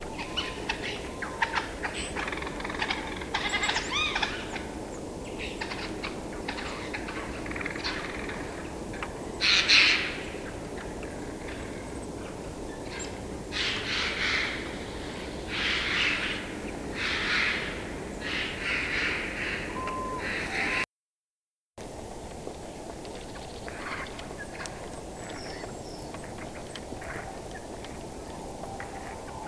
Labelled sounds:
Eurasian Jay (Garrulus glandarius)
- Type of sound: imitation, song
- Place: Tärnan, Uppland, Sweden
- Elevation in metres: 70
- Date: 2017-03-24 06:00
- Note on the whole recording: Mimicking sheep (Ovis) 00:03.4, 00:45.2, 00:49.5 and Lapwing (Vanellus vanellus) 00:03.9